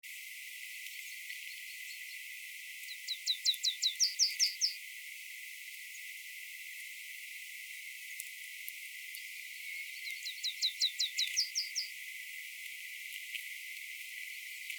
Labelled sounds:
White-capped Bunting (Emberiza stewarti)
- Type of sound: song
- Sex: male
- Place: Zhabagly, Tulkibas, South Kazakhstan, Kazakhstan
- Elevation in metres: 1900
- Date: 2014-05-14 06:30